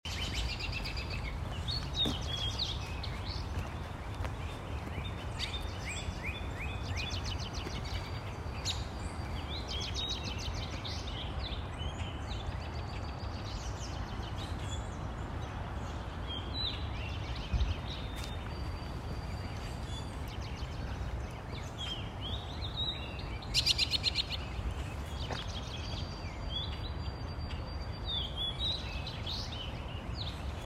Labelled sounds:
Red Fox Sparrow (Passerella iliaca)
- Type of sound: song
- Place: New York, New York County, New York, United States
- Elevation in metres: 30
- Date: 2021-03-27 08:00